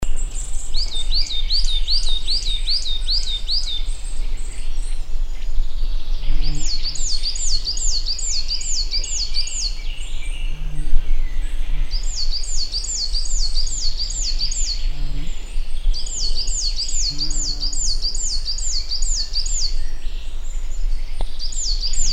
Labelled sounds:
Coal Tit (Periparus ater)
- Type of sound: song
- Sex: male
- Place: Noteć Forest (near Boruszyn), Wielkopolskie Voivodeship, Poland
- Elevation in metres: 70
- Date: 2013-06-09 06:30